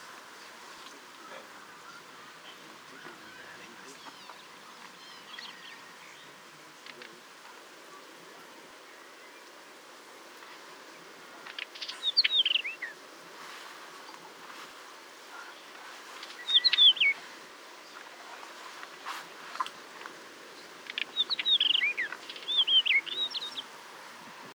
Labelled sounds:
Atlas Wheatear (Oenanthe seebohmi)
- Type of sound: song